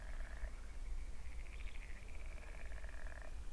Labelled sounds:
Baillon's Crake (Zapornia pusilla)
- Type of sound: Contact call, call
- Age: adult
- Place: Arrondissement d'Abbeville (near Port-le-Grand), Somme, Hauts-de-France, France
- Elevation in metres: 0
- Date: 2021-05-30 02:07